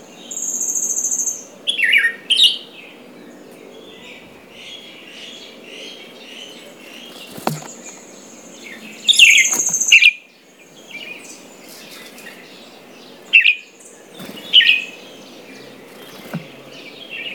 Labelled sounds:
Red-whiskered Bulbul (Pycnonotus jocosus)